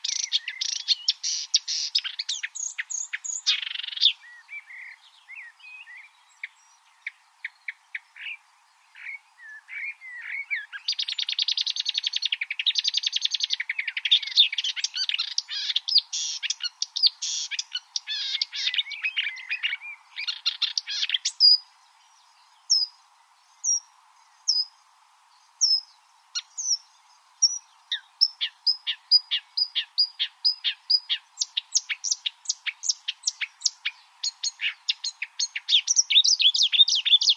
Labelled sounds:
Marsh Warbler (Acrocephalus palustris)
- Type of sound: song